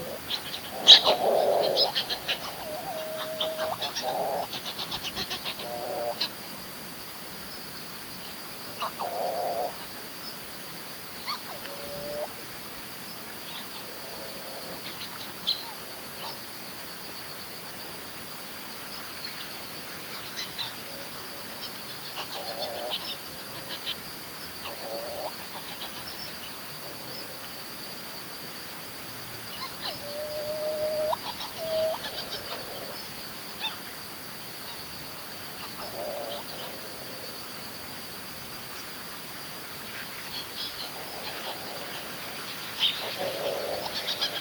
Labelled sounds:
Galapagos Petrel (Pterodroma phaeopygia)